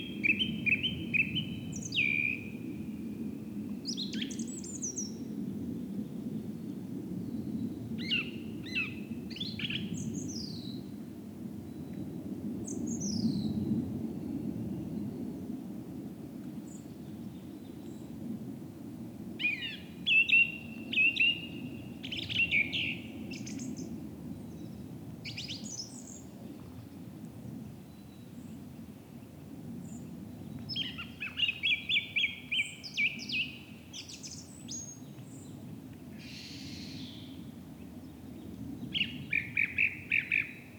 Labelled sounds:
Song Thrush (Turdus philomelos)
- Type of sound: song